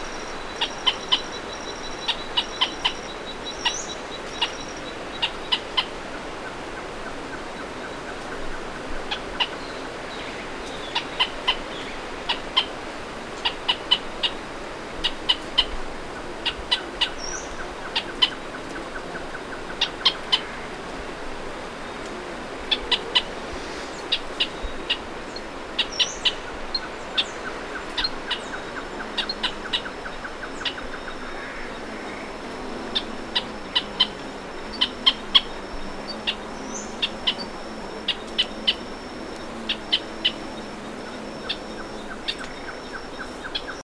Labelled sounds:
Pinto's Spinetail (Synallaxis infuscata)
- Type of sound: canto